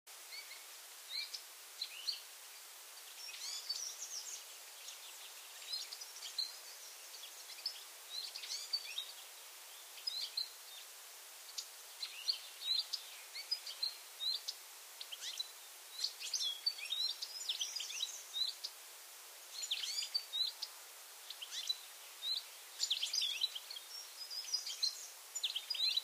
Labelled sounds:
European Goldfinch (Carduelis carduelis)
- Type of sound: call, flight call, song
- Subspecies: parva
- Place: dehesa san francisco, santa olalla del cala, huelva, andalucía, Spain
- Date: 2016-05-21